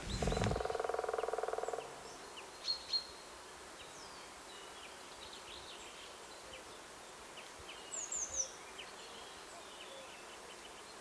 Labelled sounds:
Grey-headed Woodpecker (Picus canus)
- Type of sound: drumming
- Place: Stolinski rajon, Brest Region, Belarus
- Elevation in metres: 130
- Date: 2016-07-01 09:00